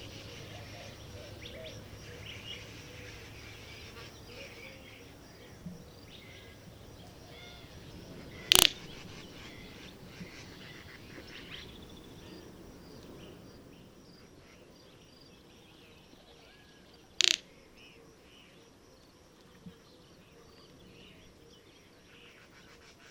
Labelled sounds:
Greater Roadrunner (Geococcyx californianus)
- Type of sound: bill rattle